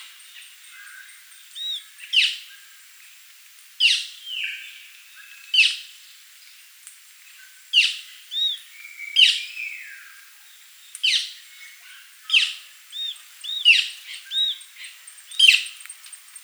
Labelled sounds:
Metallic Starling (Aplonis metallica)
- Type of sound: call